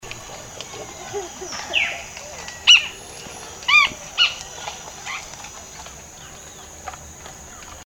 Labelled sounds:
Plain-crowned Spinetail (Synallaxis gujanensis)
- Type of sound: song
- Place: San Jose de Guaviare - Departamento del Guaviare, Colombia
- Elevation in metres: 50
- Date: 2012-06-26 07:28